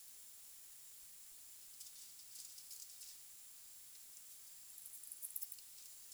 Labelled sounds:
Common Black Mastiff Bat (Molossus rufus)
- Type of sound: social call
- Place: Finca 63, Puntarenas Province, Costa Rica
- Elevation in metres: 30
- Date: 2023-06-02 18:00